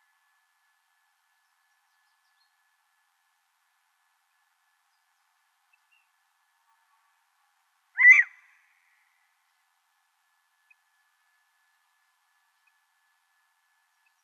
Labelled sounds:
Scaled Quail (Callipepla squamata)
- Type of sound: call
- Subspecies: pallida
- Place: Willow Tank, San Simon Valley, Cochise County, Arizona, United States
- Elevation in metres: 1200
- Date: 2009-05-17 08:14
- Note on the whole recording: fourth recording of this individual, divided second part; heavy filtering of power line interference